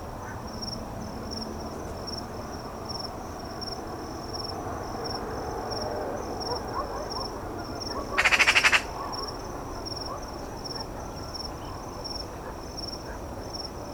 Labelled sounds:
Eurasian Magpie (Pica pica)
- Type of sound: call